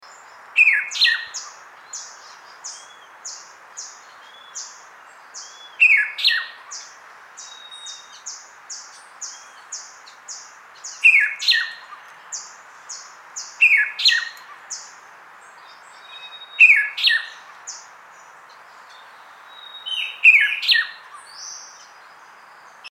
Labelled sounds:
Rosy Thrush-tanager (Rhodinocichla rosea)
- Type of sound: song
- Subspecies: eximia
- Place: Metrepolitano Park, Panama
- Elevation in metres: 40
- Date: 2016-12-27